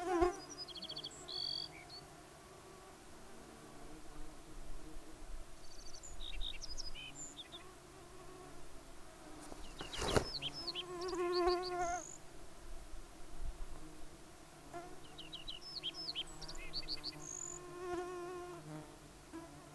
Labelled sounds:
Little Bunting (Emberiza pusilla)
- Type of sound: song